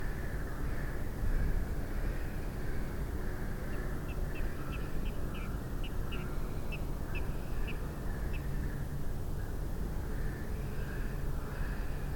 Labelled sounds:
Water Rail (Rallus aquaticus)
- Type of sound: song
- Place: Kortrijk, West-Vlaanderen, Vlaanderen, Belgium
- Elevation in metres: 20
- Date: 2020-05-19 03:00
- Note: Water Rail is a rare / scarce species around here this time of the year. Bird most likely interested in a nearby artificial pool full of frogs. Recorded in an urban area